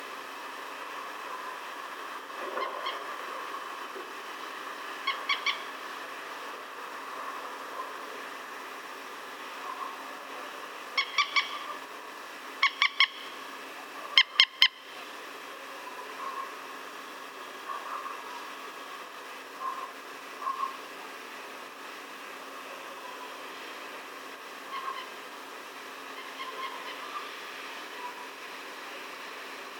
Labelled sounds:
Common Moorhen (Gallinula chloropus)
- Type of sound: nocturnal flight call
- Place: Plaça Vila VNG - Catalunya, Spain
- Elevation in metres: 20
- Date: 2022-04-27 02:11